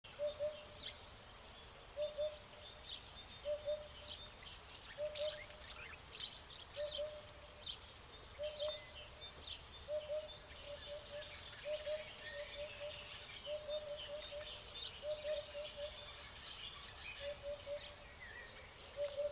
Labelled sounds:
Eurasian Hoopoe (Upupa epops)
- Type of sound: song
- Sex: male
- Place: río guadalmellato, córdoba, andalucía, Spain
- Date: 2017-04-06
- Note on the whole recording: Dos machos en competición. Grabado en una zona forestal escarpada que rodea un río, la cual está arbolada de manchas de encina, pino y eucalipto